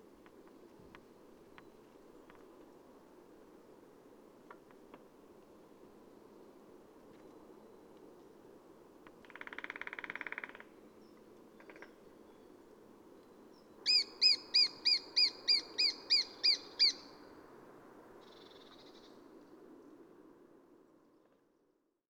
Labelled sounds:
Lesser Spotted Woodpecker (Dryobates minor)